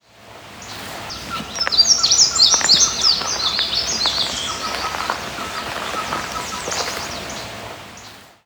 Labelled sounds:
Black-billed Cuckoo (Coccyzus erythropthalmus)
- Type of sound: song
- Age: adult
- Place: George W. Meade SWA, Marathon County, Wisconsin, United States
- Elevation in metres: 340
- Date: 2023-06-22 7:32
- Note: Bird singing from dense riparian vegitation